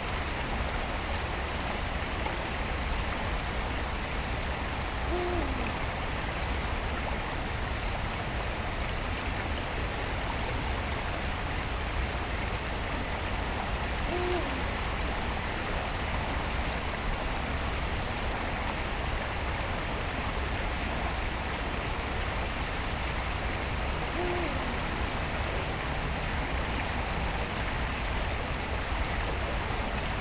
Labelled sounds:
Eurasian Eagle-Owl (Bubo bubo)
- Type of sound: song